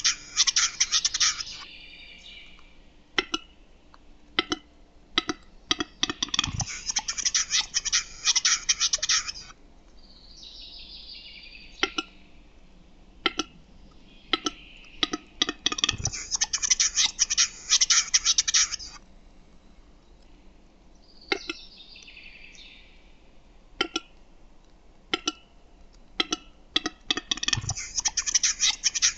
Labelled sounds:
Western Capercaillie (Tetrao urogallus)